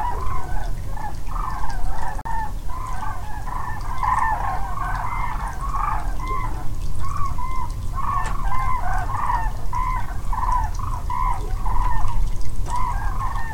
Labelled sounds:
Common Crane (Grus grus)